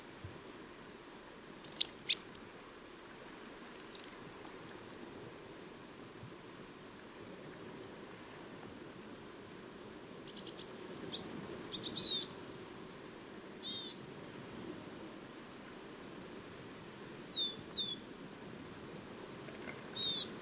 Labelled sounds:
Coal Tit (Periparus ater)
- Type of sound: call
- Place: Rödhäll, Hållnäskusten NR, Uppland, Sweden
- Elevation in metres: 0
- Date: 2022-10-01 10:30